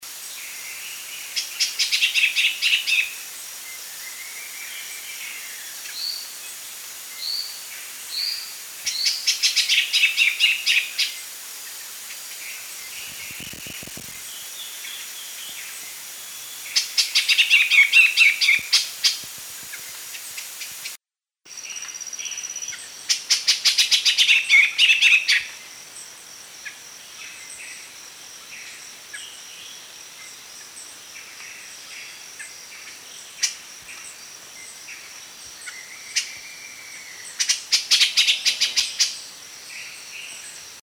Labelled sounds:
Red-crowned Ant Tanager (Habia rubica)
- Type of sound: song
- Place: Ubatuba, SP. Folha Seca, Brazil
- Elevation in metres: 10
- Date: 1996-12-30 07:00